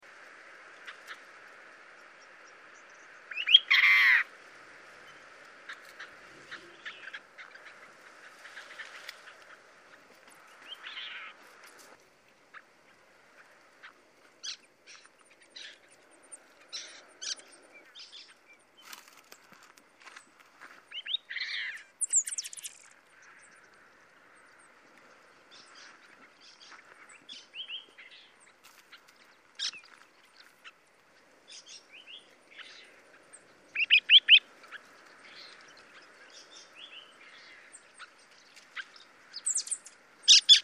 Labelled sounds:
White-browed Babbler (Pomatostomus superciliosus)
- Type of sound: call
- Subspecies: superciliosus
- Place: Monkey Mia, Shark Bay, Australia
- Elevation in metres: 20
- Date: 2012-05-14 10:05
- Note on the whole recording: Group of Babblers scattered over a bushy area, keeping contact with calls. Recording Equipment: Telinga Pro 7 Dat Mic, Sound Devices 702